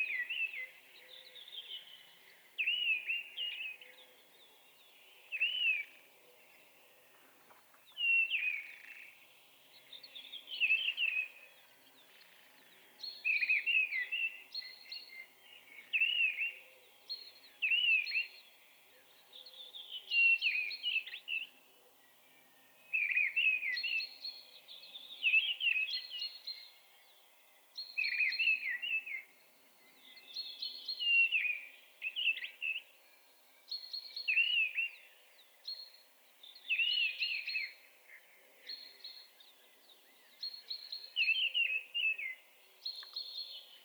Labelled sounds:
Mistle Thrush (Turdus viscivorus)
- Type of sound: song